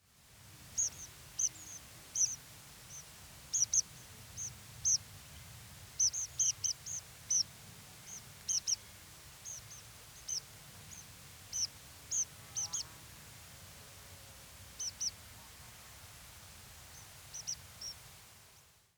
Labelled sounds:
Tree Pipit (Anthus trivialis)
- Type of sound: flight call
- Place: Trizac, Cantal, Auvergne-Rhône-Alpes, France
- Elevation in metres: 1300
- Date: 2017-08-28 12:40